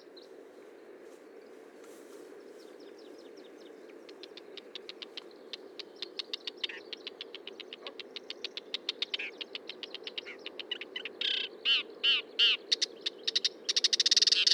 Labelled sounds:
Thick-billed Warbler (Arundinax aedon)
- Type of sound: song